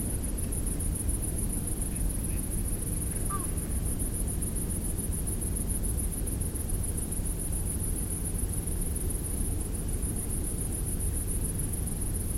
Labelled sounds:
Eurasian Bittern (Botaurus stellaris)
- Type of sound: nocturnal flight call
- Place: Stellendam, Goeree-Overflakkee, Zuid-Holland, Netherlands
- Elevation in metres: 0
- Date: 2021-08-20 23:00